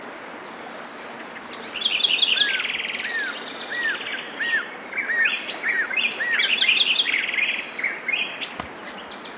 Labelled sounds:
Black-crested Antshrike (Sakesphorus canadensis)
- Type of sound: call
- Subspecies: intermedius
- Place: Gran Sabana southern side, Bolivar 800 -, Venezuela
- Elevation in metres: 1000
- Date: 2002-07-30 10:30